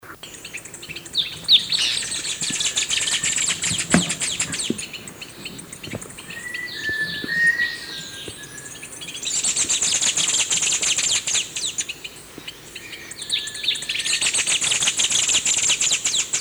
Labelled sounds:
Black-eared Hemispingus (Sphenopsis melanotis)
- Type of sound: call, calls
- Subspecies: melanotis
- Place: Napo: 'Cabañas San Isidro', 1-2 km SW Cosanga, Ecuador
- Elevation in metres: 2100
- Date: 1995-03-12 09:00